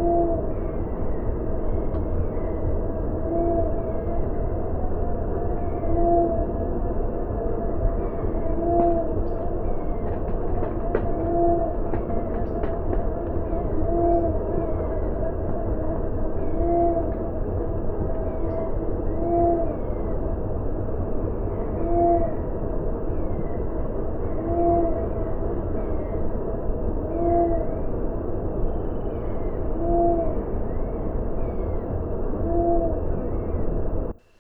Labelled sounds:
Grey-headed Dove (Leptotila plumbeiceps)
- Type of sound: song